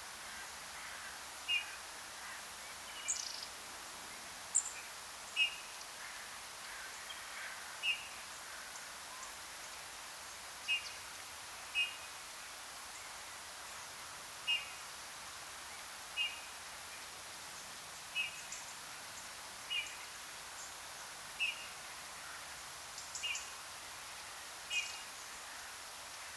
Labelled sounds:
Eurasian Bullfinch (Pyrrhula pyrrhula)
- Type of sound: call